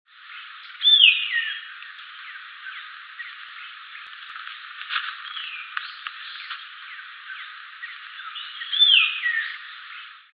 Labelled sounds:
African Cuckoo-Hawk (Aviceda cuculoides)
- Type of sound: call
- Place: Farasi Lane, Nairobi, Kenya
- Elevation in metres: 1800
- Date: 2015-03-28 08:00
- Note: Recorded on iPhone. Filtered by James Bradley. Recording is of one bird, but two birds were heard dueting, perched in tall trees in neighbouring garden, and seen as they flew off. Weather was overcast